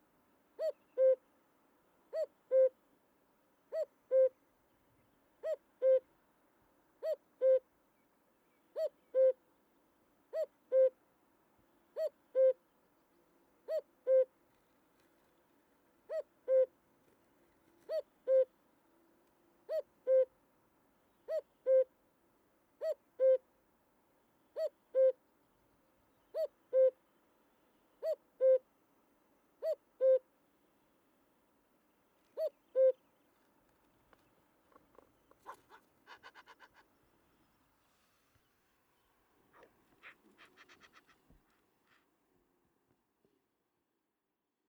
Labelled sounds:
Common Cuckoo (Cuculus canorus)
- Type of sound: call